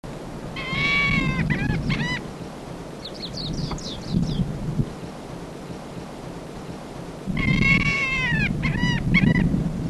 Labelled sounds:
White-tailed Hawk (Geranoaetus albicaudatus)
- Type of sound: call
- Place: Serra da Canastra, Minas Gerais, Brazil
- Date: 1996-12-18